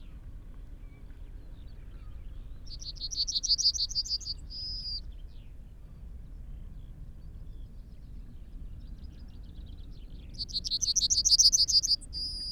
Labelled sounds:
Yellowhammer (Emberiza citrinella)
- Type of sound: song